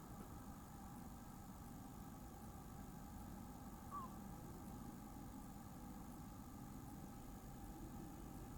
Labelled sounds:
Eurasian Bittern (Botaurus stellaris)
- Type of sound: flight call, nocturnal flight call
- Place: Lelystad, Flevoland, Netherlands
- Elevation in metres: 0
- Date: 2018-09-18 23:50